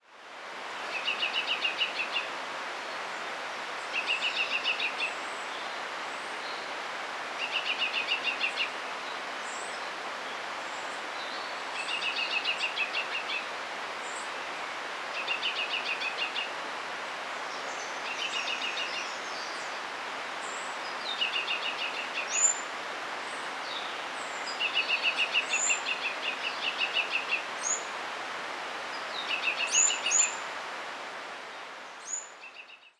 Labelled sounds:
Common Chaffinch (Fringilla coelebs)
- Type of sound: call
- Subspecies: maderensis
- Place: Nogueira, Parque Natural do Ribeiro Frio, Madeira, Portugal
- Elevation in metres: 460
- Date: 2016-04-29 12:15